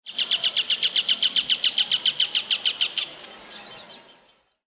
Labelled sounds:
Amazon Kingfisher (Chloroceryle amazona)
- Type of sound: alarm call
- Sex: male
- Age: adult
- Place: Parque Consotá, Pereira, Risaralda, Colombia
- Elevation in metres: 1200
- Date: 2023-03-03 11:30